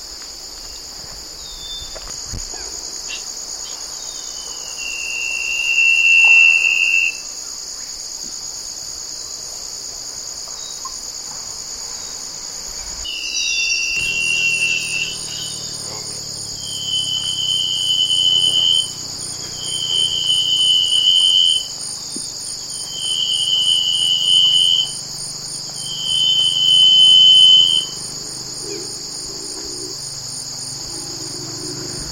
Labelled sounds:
Moluccan Monarch (Symposiachrus bimaculatus)